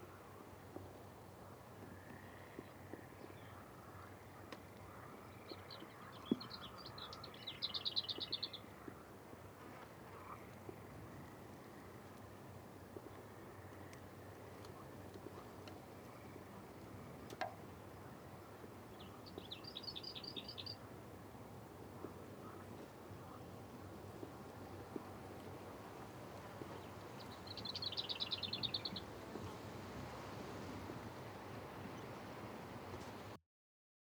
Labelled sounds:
Lesser Whitethroat (Curruca curruca)
- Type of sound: song